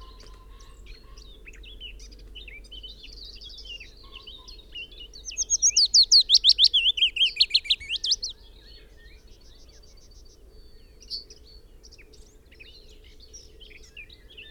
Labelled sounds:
Willow Warbler (Phylloscopus trochilus)
- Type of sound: song